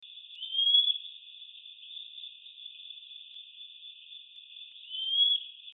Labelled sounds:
Tawny-crowned Greenlet (Hylophilus ochraceiceps)
- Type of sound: call
- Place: Cerro Chucanti, Darien Province, Panama
- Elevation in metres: 900
- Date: 2005-06-16